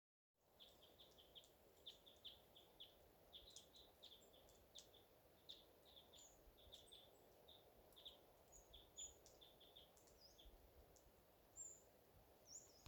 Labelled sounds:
Red Crossbill (Loxia curvirostra)
- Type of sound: call, song
- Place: Casali del Manco, Province of Cosenza, Calabria, Italy
- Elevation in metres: 1400
- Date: 2022-01-01 12:20